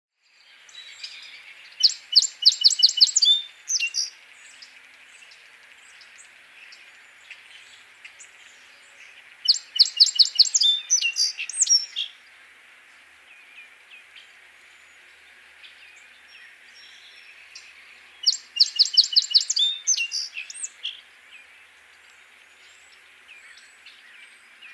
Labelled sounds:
Song Sparrow (Melospiza melodia)
- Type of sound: call, song
- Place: Cove Lake State Park, Caryville, Tenessee, United States
- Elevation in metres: 320
- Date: 2014-11-08 09:28